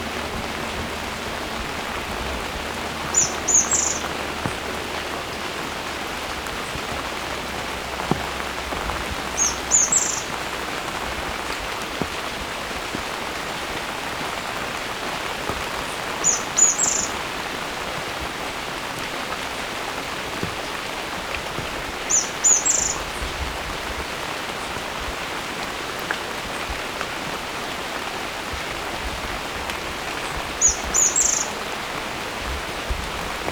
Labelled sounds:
Black-capped Tyrannulet (Phyllomyias nigrocapillus)
- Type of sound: song